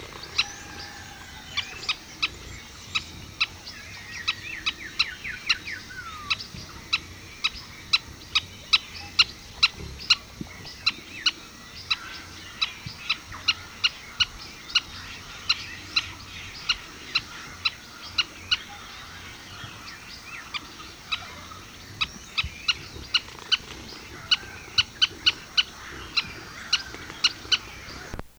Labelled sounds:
Grey-capped Flycatcher (Myiozetetes granadensis)
- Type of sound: call